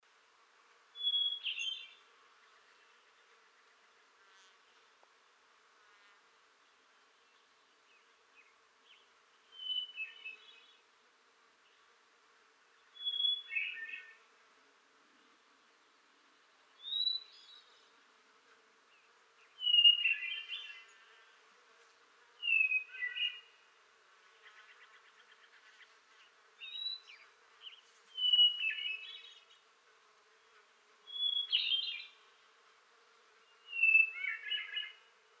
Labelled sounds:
Hermit Thrush (Catharus guttatus)
- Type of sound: song
- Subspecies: auduboni
- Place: Heliograph Peak, Pinaleno Mtns, Graham County, Arizona, United States
- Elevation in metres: 2700
- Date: 2015-06-04 08:58
- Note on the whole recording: singing from about 4m in conifer-oak forest